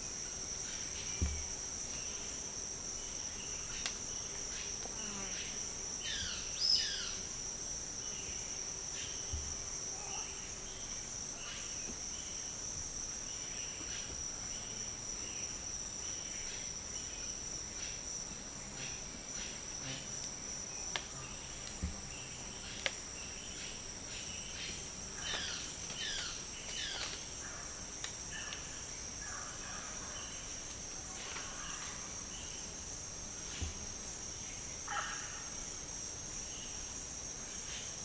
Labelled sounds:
Sulphury Flycatcher (Tyrannopsis sulphurea)